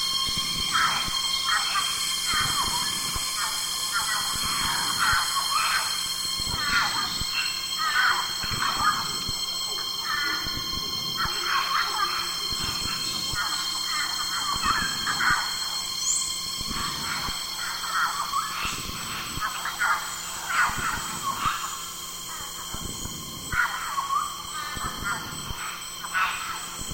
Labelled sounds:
Yellow-faced Myna (Mino dumontii)
- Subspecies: dumontii
- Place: Dabra, Southern Mamberamo basin, Papua, Indonesia
- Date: 2000-09-10 10:30